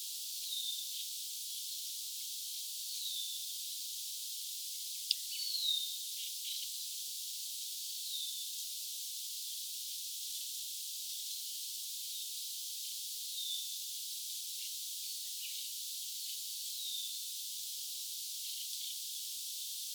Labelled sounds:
Spot-throat (Modulatrix stictigula)
- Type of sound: call
- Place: Suni camp surroundings, daily trips, Chita Forest, southern Udzungwa Scarp, Tanzania
- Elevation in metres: 1651
- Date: 2019-07-13 11:40